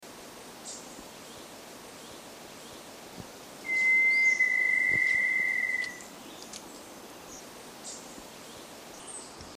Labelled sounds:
Little Tinamou (Crypturellus soui)
- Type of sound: song
- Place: Aracruz, Espirito Santo, Brazil
- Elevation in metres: 60
- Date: 2013-02-01 09:30